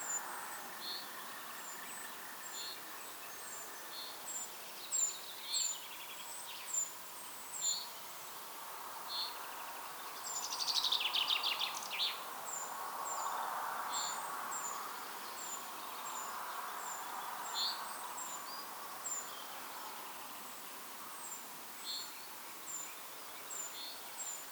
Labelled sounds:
Eurasian Treecreeper (Certhia familiaris)